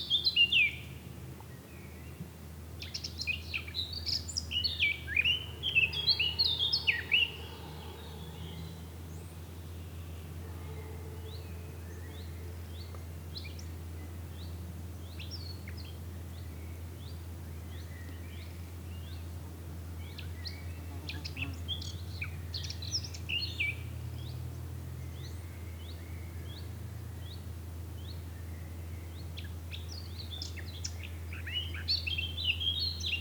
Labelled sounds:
Eurasian Blackcap (Sylvia atricapilla)
- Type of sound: song